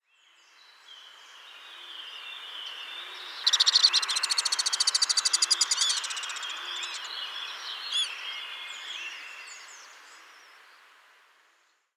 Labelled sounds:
Alpine Swift (Tachymarptis melba)
- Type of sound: call
- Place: Ceraino, Verona, Veneto, Italy
- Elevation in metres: 110
- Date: 2016-04-23 10:00